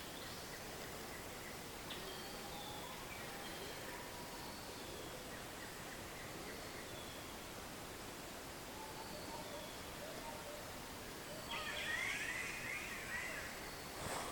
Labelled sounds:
Black-eared Catbird (Ailuroedus melanotis)
- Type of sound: call